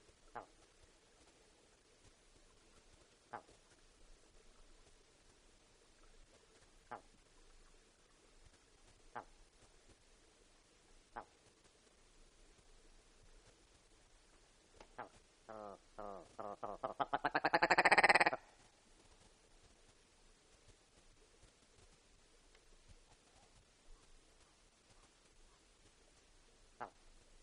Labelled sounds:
Willow Ptarmigan (Lagopus lagopus)
- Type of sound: call